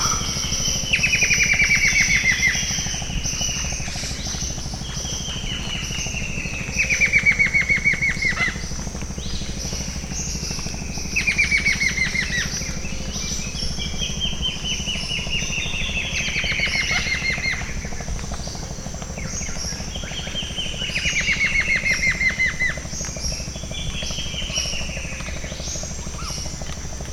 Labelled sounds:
Straight-billed Woodcreeper (Dendroplex picus)
- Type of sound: call
- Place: São Sebastião do Uatumã, Amazonas, Brazil
- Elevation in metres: 10
- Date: 2016-07-05 07:00